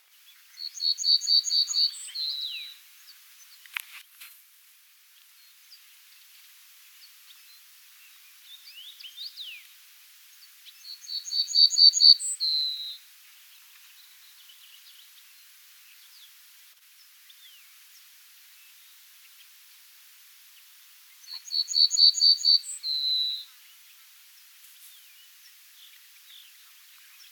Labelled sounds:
Pine Bunting (Emberiza leucocephalos)
- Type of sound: song